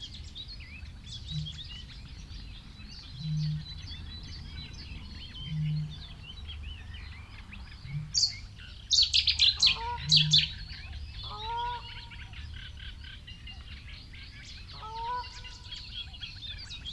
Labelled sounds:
Eurasian Bittern (Botaurus stellaris)
- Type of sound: song